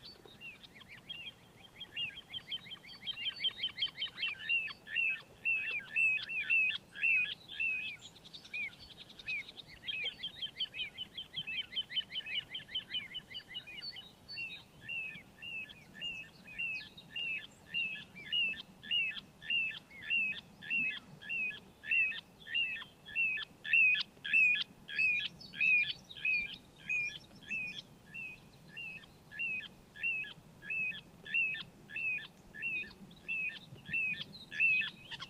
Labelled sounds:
Little Ringed Plover (Charadrius dubius)